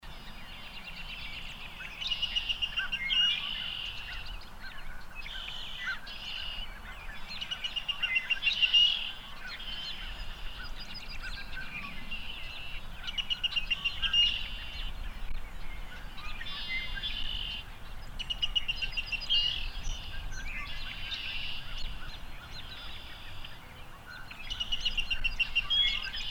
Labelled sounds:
Virginia Rail (Rallus limicola)
- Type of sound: call
- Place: Whitemarsh Township (near Fort Washington), Montgomery County, Pennsylvania, United States
- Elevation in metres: 100
- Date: 2020-03-15 08:40
- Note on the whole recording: "kicker" call